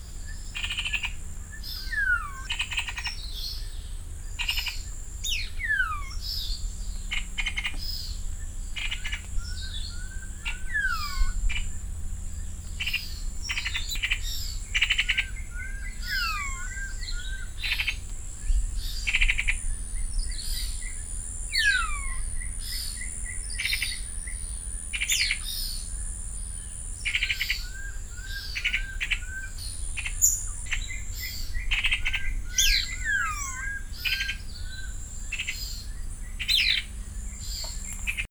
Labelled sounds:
Fasciated Antshrike (Cymbilaimus lineatus)
- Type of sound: call, song
- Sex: female, male
- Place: Pipeline Road, Soberania National Park, Panama
- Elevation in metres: 70
- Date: 2017-07-03 07:21
- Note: Pair was foraging about 3 m from the ground. Recording was normalized to -3 dB